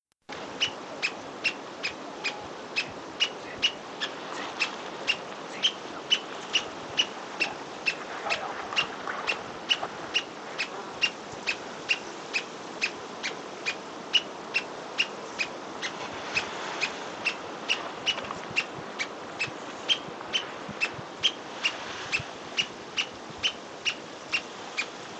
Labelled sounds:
Violet-throated Starfrontlet (Coeligena violifer)
- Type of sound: call
- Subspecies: dichroura
- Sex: female
- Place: Rio Chido Trail, San Lorenzo, Peru
- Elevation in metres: 3000
- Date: 2013-07-27 12:15
- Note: Inside bamboo in temperate forest